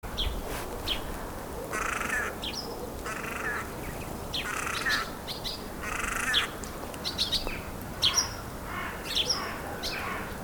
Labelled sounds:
Hooded Crow (Corvus cornix)
- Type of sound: song
- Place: Cheboksary, gorod Cheboksary, Chuvashskaya Respublika, Russian Federation
- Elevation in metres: 70
- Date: 2014-03-01 14:30